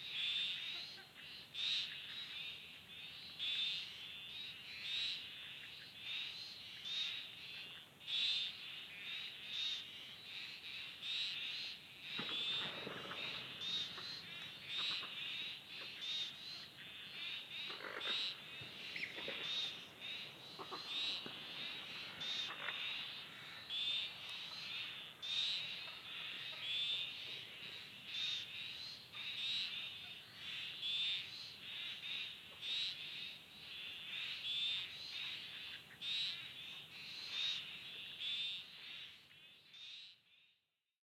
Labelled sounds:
Pacific Black Duck (Anas superciliosa)